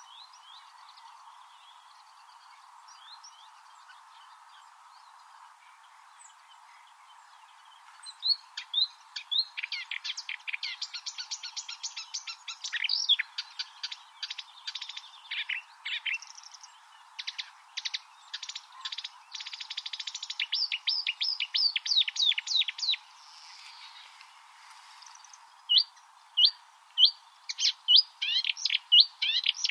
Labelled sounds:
Marsh Warbler (Acrocephalus palustris)
- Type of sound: song